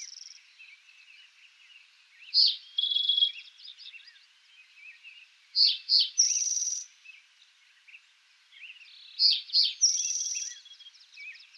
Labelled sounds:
Spotted Towhee (Pipilo maculatus)
- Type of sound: song